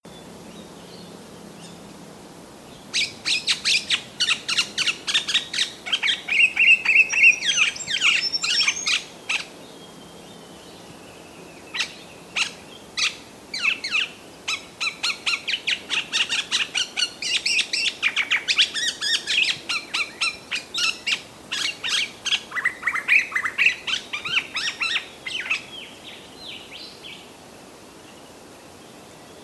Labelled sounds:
Olive-backed Oriole (Oriolus sagittatus)
- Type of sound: song
- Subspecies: sagittatus
- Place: Dayboro, Moreton Bay Regional, Queensland, Australia
- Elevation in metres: 90
- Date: 2018-05-05 09:30